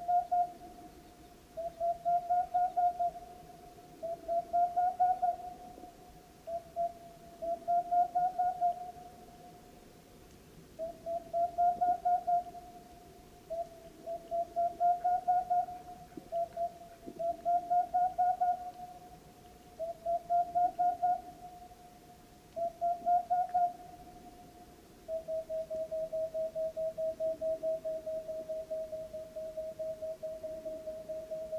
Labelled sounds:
Boreal Owl (Aegolius funereus)